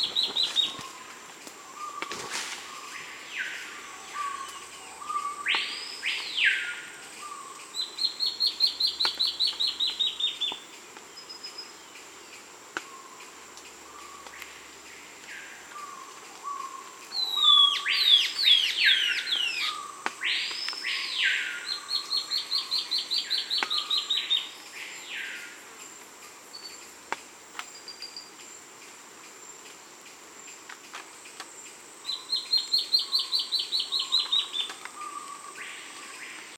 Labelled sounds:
Black-faced Antbird (Myrmoborus myotherinus)
- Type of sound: song